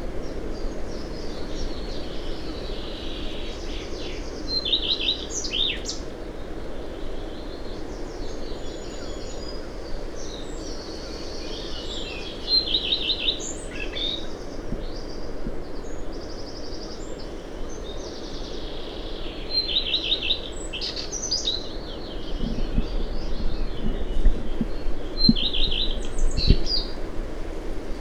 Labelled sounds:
Common Redstart (Phoenicurus phoenicurus)
- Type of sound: song